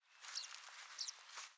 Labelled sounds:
Richard's Pipit (Anthus richardi)
- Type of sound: flight call
- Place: South Andaman (near Port Blair), Andaman and Nicobar Islands, India
- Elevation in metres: 0
- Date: 2022-12-14 16:00